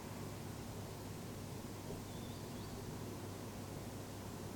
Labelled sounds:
Green Sandpiper (Tringa ochropus)
- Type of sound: nocturnal flight call
- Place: Moeskroen, Henegouwen, Waals Gewest, Belgium
- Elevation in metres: 30
- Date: 2020-06-24 01:17